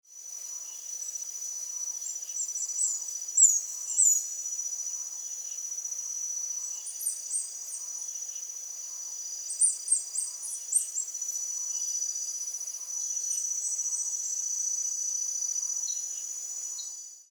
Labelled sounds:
Dusky Crimsonwing (Cryptospiza jacksoni)
- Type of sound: alarm call, call, flight call
- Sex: female, male
- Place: Mubwindi trail, Ruhija, Bwindi Impenetrable Forest, Uganda
- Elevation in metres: 2200
- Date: 2015-02-27 11:09
- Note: Three individuals flushed and then calling from dense vegetation. Habitat: swamp, primary montane forest